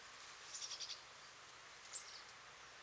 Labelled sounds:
Black-faced Bunting (Emberiza spodocephala)
- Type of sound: call
- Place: Ulaanbaatar, Khan-Uul, Ulaanbaatar, Mongolia
- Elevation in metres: 1300
- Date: 2022-09-10 12:00